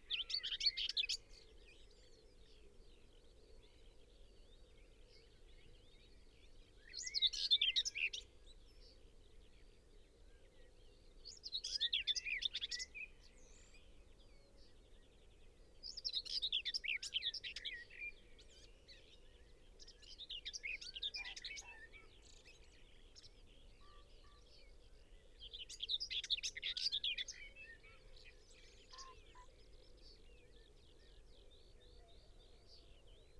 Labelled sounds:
Common Whitethroat (Curruca communis)
- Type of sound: song